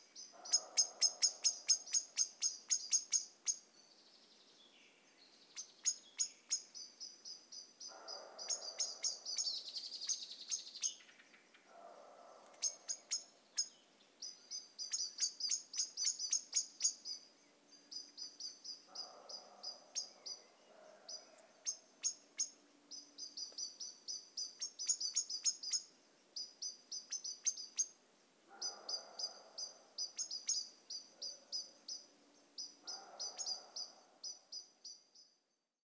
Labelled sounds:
Common Blackbird (Turdus merula)